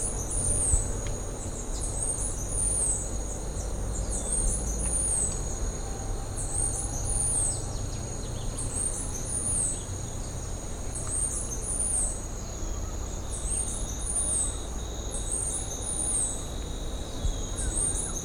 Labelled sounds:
Black-headed Brushfinch (Arremon atricapillus)